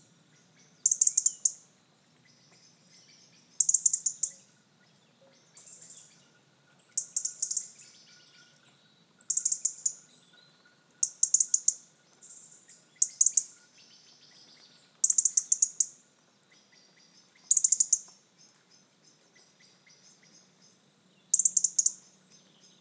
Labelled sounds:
European Robin (Erithacus rubecula)
- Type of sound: call